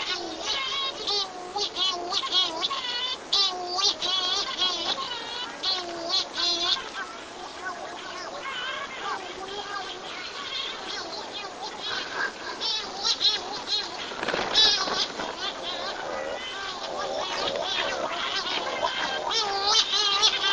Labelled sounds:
Cory's Shearwater (Calonectris borealis)
- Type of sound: song